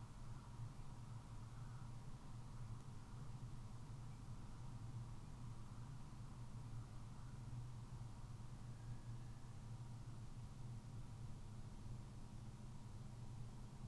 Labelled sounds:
Tawny Owl (Strix aluco)
- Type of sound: call